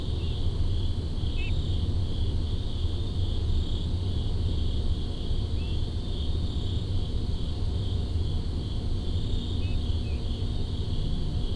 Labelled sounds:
Rose-breasted Grosbeak (Pheucticus ludovicianus)
- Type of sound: nocturnal flight call
- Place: Elkins Park, PA, United States
- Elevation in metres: 60
- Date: 2023-09-20 02:00